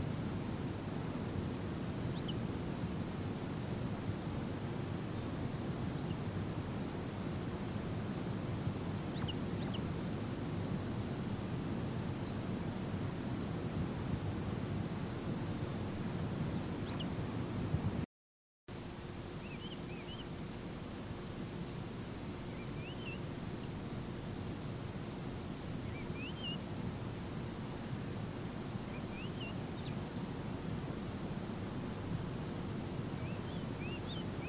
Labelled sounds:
Chiguanco Thrush (Turdus chiguanco)